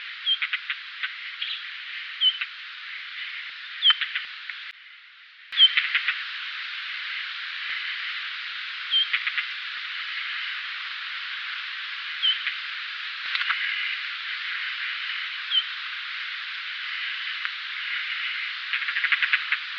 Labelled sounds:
Blue Rock Thrush (Monticola solitarius)
- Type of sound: alarm call
- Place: La Palme, Aude, Languedoc-Roussillon, France
- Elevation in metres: 40
- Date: 2013-06-07 20:30